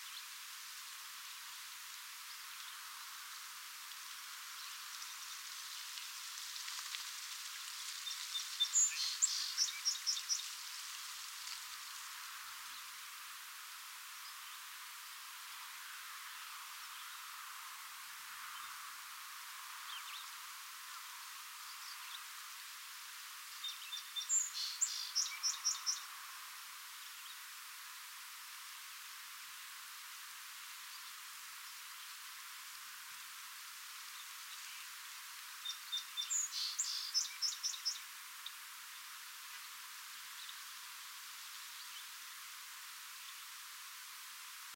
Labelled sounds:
Song Sparrow (Melospiza melodia)
- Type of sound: song